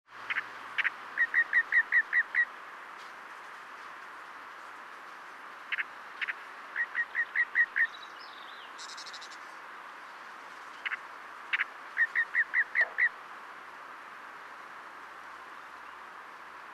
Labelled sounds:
Chilean Mockingbird (Mimus thenca)
- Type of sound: song
- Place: El Yeso road (lower part), Región Metropolitana, Chile
- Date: 2018-11-29 12:00